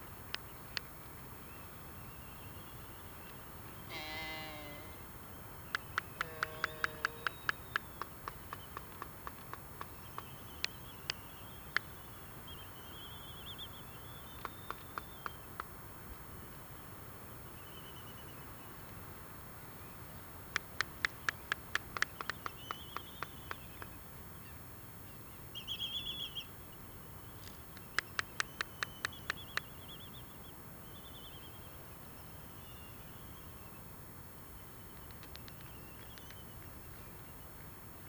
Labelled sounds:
Laysan Albatross (Phoebastria immutabilis)
- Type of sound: call